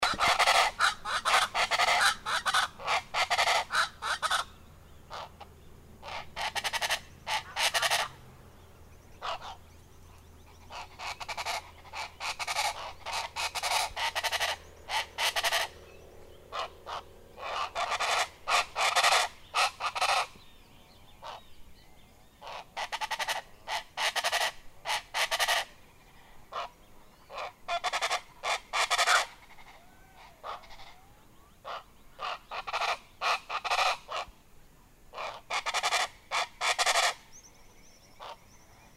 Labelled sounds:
Colombian Chachalaca (Ortalis columbiana)
- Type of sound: song
- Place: Barichara, Santander, Colombia
- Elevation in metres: 1300
- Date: 2016-03-31 08:30
- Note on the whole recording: Grupo de 6 individuos, uno de ellos un juvenil